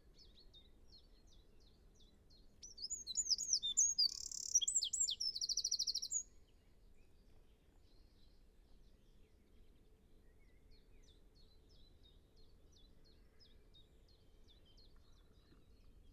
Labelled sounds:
Eurasian Wren (Troglodytes troglodytes)
- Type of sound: song